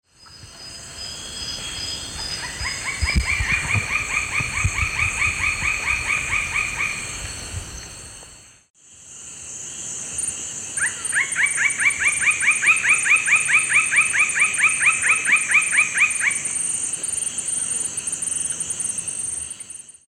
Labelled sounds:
Lineated Woodpecker (Dryocopus lineatus)
- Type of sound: song
- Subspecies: lineatus
- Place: Orellana: 'Yuturi Lodge', s-bank Río Napo, Ecuador
- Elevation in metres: 215
- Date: 1998-07-09 17:30